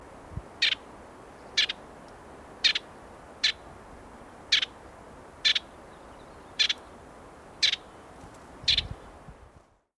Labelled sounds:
Balearic Warbler (Curruca balearica)
- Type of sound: call
- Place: Son Real, Mallorca, Spain
- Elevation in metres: 0
- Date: 2018-04-12 10:00
- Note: same ind. as XC411067